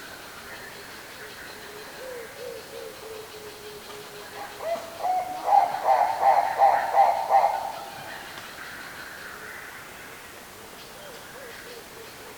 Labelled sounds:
Livingstone's Turaco (Tauraco livingstonii)
- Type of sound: song